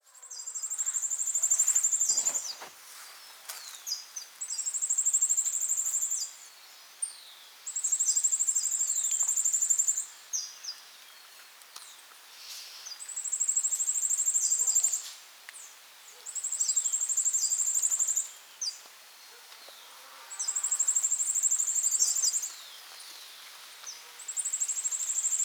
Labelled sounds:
Fawn-breasted Tanager (Pipraeidea melanonota)
- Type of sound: song
- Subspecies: venezuelensis
- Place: Reserva San Rafael, Vereda La Aguadita, Fusafasugá, Cundinamarca, Colombia
- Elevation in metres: 2000
- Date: 2015-05-09 10:30
- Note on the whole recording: One bird singing at the top of a tree. Distance: 30 m to mic. ID accurancy: 90%. Habitat: Pasture with dispersed trees. Code: 150509_2378. TASCAM DR 100 MKII with internal mic